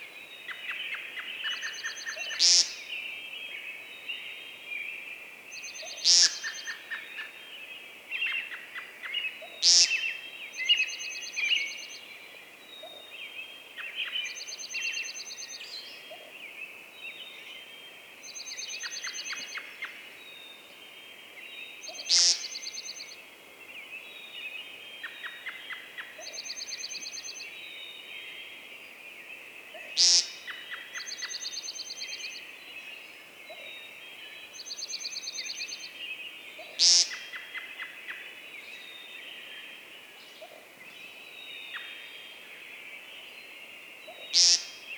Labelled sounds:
American Woodcock (Scolopax minor)